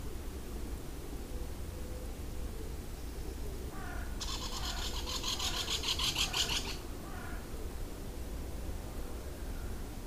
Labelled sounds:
Great Spotted Woodpecker (Dendrocopos major)
- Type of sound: call
- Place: Bourtange, Markegenotenweg (near Bourtange), Westerwolde, Groningen, Netherlands
- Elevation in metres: 0
- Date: 2022-08-03 06:29